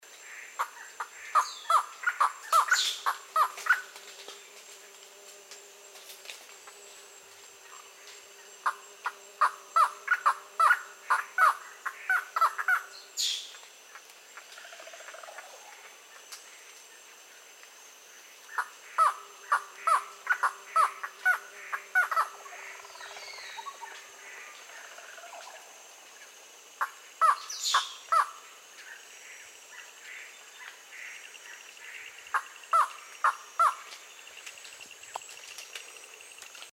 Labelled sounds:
Manu Antbird (Cercomacra manu)
- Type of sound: song
- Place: Cristalino Jungle Lodge, MT, Brazil
- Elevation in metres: 240
- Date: 2006-02-18 10:30
- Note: Song from pair, male lower pitched